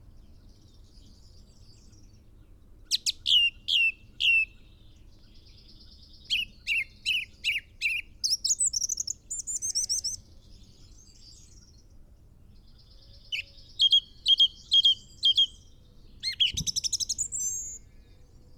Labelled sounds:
Song Thrush (Turdus philomelos)
- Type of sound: song